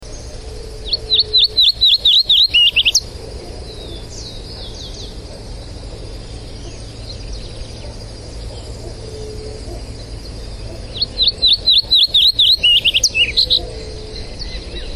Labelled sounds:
Southern Yellowthroat (Geothlypis velata)
- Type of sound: song
- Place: Paysandú, Uruguay
- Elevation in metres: 20
- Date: 2010-11-13 09:00